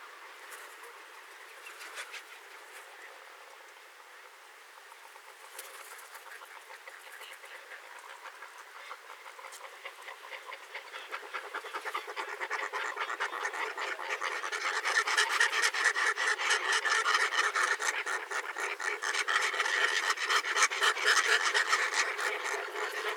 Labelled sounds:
Antarctic Petrel (Thalassoica antarctica)